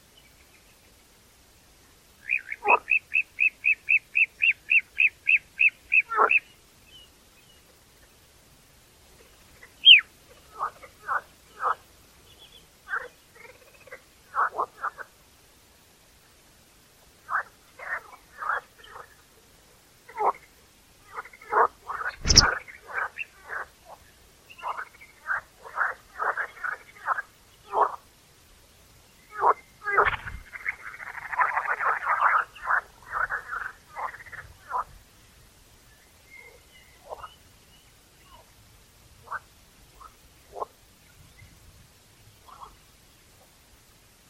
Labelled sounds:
Little Ringed Plover (Charadrius dubius)